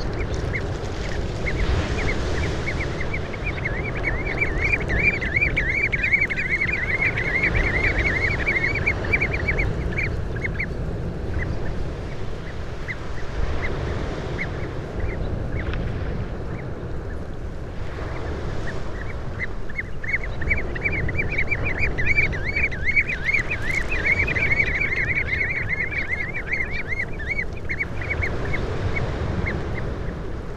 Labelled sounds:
Common Ringed Plover (Charadrius hiaticula)